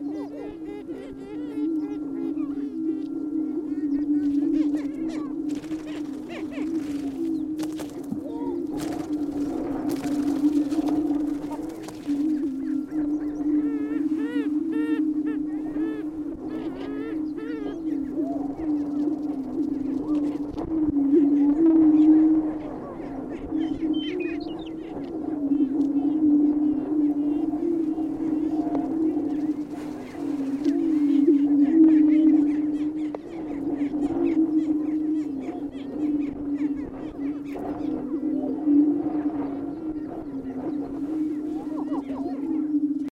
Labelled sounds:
Greater Prairie Chicken (Tympanuchus cupido)